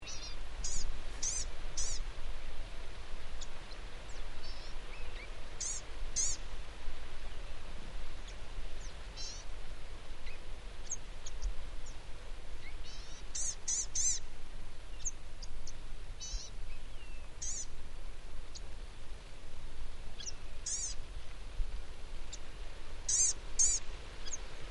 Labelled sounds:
Blue-grey Gnatcatcher (Polioptila caerulea)
- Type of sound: song
- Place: United States No Thoroughfare Canyon, Colorado National Monument, Colorado, United States
- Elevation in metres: 1525
- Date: 2012-06-15 05:48